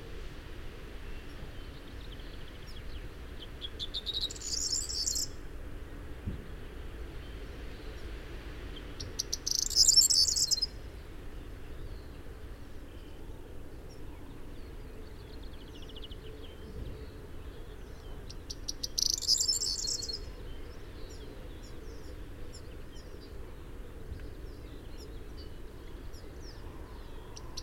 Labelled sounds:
Corn Bunting (Emberiza calandra)
- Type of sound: song